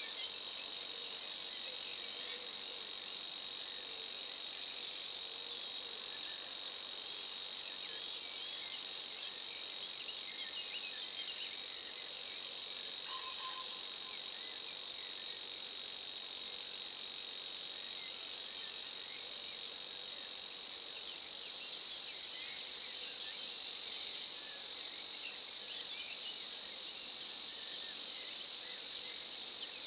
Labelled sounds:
Savi's Warbler (Locustella luscinioides)